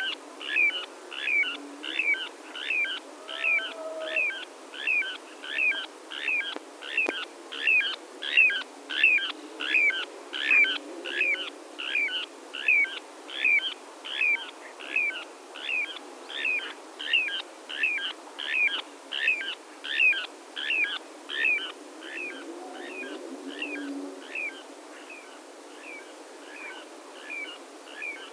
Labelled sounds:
Little Ringed Plover (Charadrius dubius)
- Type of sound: flight call